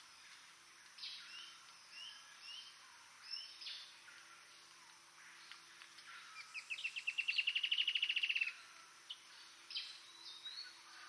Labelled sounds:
Lemon-chested Greenlet (Hylophilus thoracicus)
- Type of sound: song